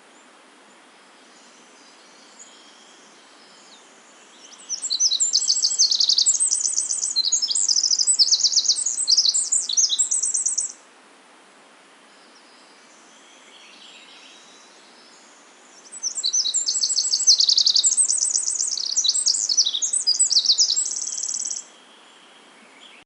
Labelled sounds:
Pacific Wren (Troglodytes pacificus)
- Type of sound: song